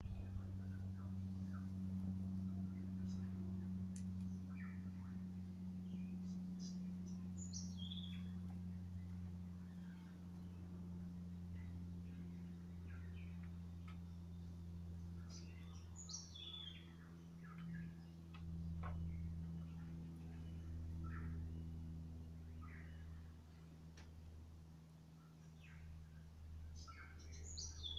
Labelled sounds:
Brown Thornbill (Acanthiza pusilla)
- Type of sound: song
- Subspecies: pusilla
- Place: Faulconbridge, Blue Mountains City Council, New South Wales, Australia
- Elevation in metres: 440
- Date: 2018-12-18 07:06
- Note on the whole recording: - Subject is (mostly) silent (except e.g. 2:04) from 1:24 until 3:00 - Menura novaehollandiae throughout - maybe a distant scarlet myzomela at 0:30, 2:15 - Red wattlebird 1:03 - Golden whistler e.g. 1:20, distant - Begging-sounding calls 2:40 - Other more distant sounds e.g. magpie 1:14, satin bowerbird 1:30,3:00, sulphur-crested cockatoo 1:45 - pied currawongs 2:30